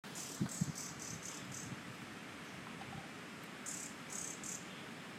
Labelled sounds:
Small Niltava (Niltava macgrigoriae)
- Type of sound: call
- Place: Kotewall Road Bus Terminus (near Hong Kong), Southern District, Hong Kong Island, China
- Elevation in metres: 150
- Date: 2018-01-15 12:30